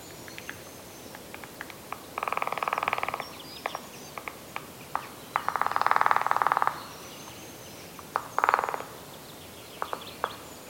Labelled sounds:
Lesser Spotted Woodpecker (Dryobates minor)
- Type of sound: drumming
- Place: Essen, Antwerpen, Vlaanderen, Belgium
- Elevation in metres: 20
- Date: 2021-03-06 00:00